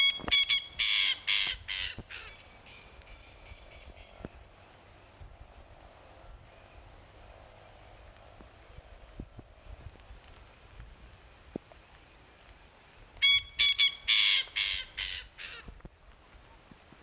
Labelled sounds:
Coqui Francolin (Campocolinus coqui)
- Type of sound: song
- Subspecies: hubbardi
- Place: Lake Naivasha, Kenya
- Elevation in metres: 1880
- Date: 2023-04-16 12:30